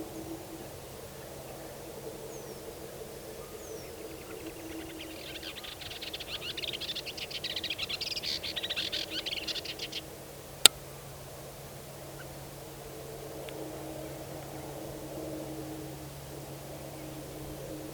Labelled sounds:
Sykes's Warbler (Iduna rama)
- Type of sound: song